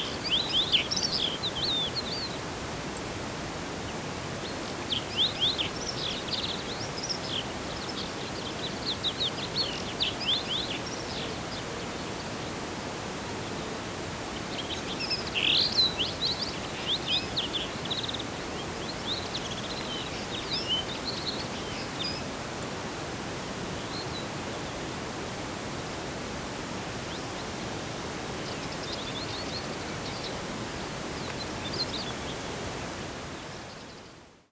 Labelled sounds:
Thekla's Lark (Galerida theklae)
- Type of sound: song